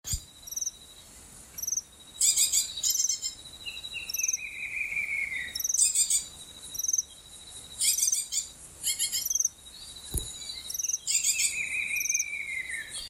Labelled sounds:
Whistling Cisticola (Cisticola lateralis)
- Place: Bakoumba, Lekoko, Haut-Ogooue, Gabon
- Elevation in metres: 650
- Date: 2021-06-04 15:18
- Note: Prinia like bird, in an open area between two forest patches